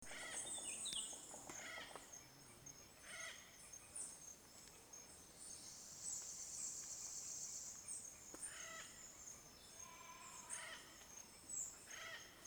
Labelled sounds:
Yellow-billed Amazon (Amazona collaria)
- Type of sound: call
- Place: Ecclesdown Road, Portland Parish, Jamaica
- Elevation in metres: 140
- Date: 2015-01-15 09:30
- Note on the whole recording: A long series of single call notes from a perched bird